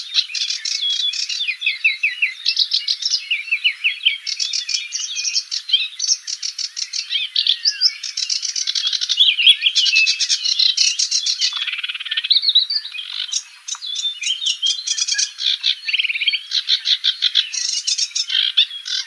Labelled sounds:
Sedge Warbler (Acrocephalus schoenobaenus)
- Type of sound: song